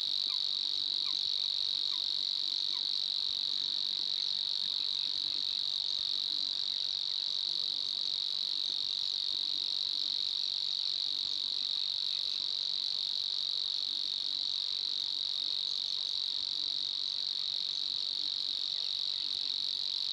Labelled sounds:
Savi's Warbler (Locustella luscinioides)
- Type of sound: song